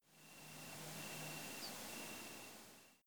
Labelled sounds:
Ortolan Bunting (Emberiza hortulana)
- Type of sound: flight call
- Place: Cordes-sur-Ciel, Tarn, Occitanie, France
- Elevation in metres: 280
- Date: 2019-08-30 05:00
- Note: NFC - Nocturnal Flight Call. Amplified